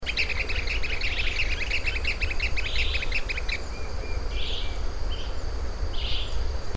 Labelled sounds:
Yellow Tyrannulet (Capsiempis flaveola)
- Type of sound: song
- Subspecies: flaveola
- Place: Forestal Belga (Cruce Caballero), San Pedro, Misiones, Argentina
- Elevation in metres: 420
- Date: 2019-10-11 10:00
- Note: BLL515-07 "AVES ARGENTINAS/AOP Inventario Fauna"